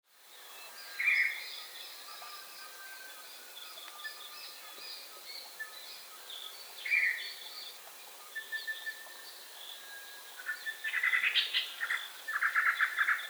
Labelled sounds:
White-throated Greenbul (Phyllastrephus albigularis)
- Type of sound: call
- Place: Kanyanchu, Kibale Forest, Uganda
- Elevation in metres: 1400
- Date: 2015-03-05 06:58
- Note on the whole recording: One or two members of a small group moving in dense undergrowth. Habitat: primary evergreen forest